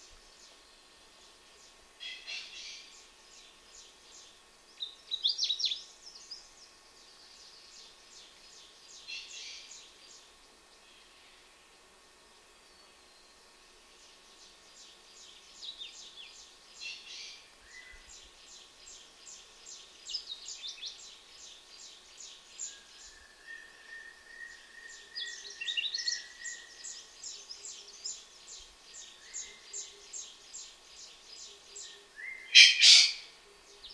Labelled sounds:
Golden Pheasant (Chrysolophus pictus)
- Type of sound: call